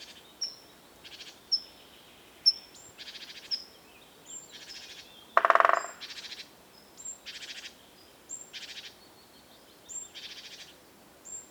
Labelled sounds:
Great Spotted Woodpecker (Dendrocopos major)
- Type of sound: drumming